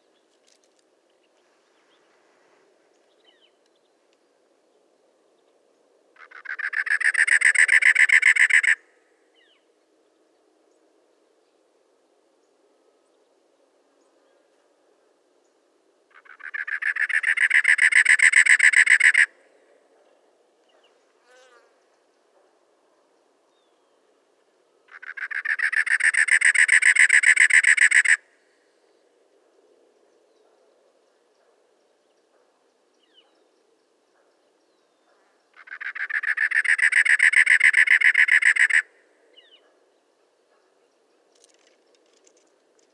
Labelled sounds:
Cactus Wren (Campylorhynchus brunneicapillus)